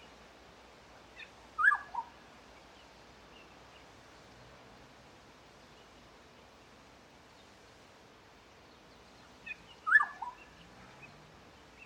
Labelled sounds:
Black-headed Oriole (Oriolus larvatus)
- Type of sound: song